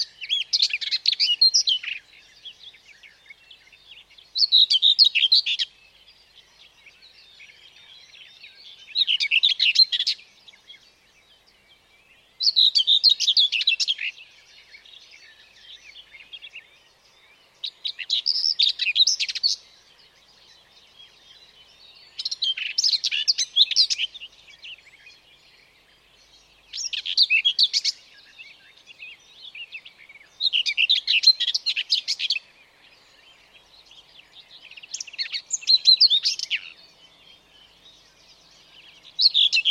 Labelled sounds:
Common Whitethroat (Curruca communis)
- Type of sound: song